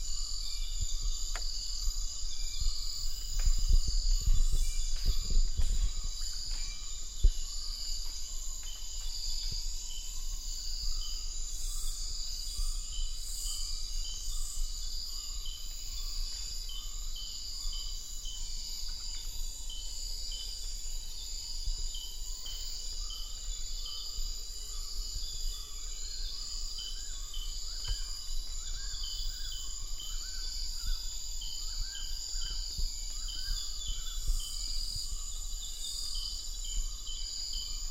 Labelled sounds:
Collared Puffbird (Bucco capensis)
- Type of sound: song